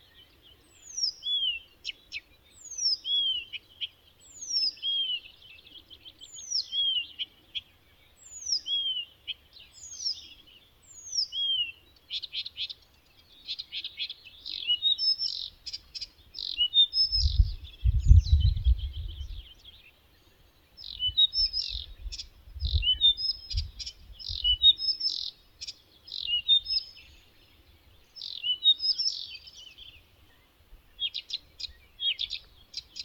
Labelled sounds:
Blyth's Reed Warbler (Acrocephalus dumetorum)
- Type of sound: song